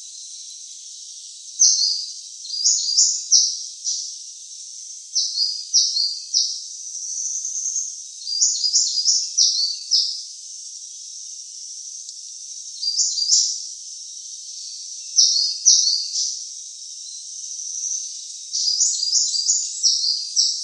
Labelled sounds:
Yellow-throated Woodland Warbler (Phylloscopus ruficapilla)
- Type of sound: song